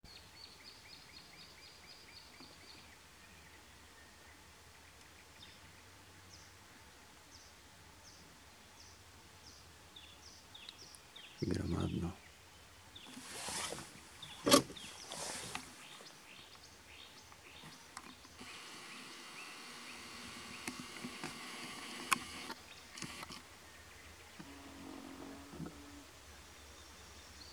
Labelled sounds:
Marsh Warbler (Acrocephalus palustris)
- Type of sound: song
- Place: Gmina Kcynia (near Ludwikowo), nakielski, kujawsko-pomorskie, Poland
- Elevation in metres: 50
- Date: 2017-06-03 01:30
- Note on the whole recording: Maybe Acrocephalus dumetorum?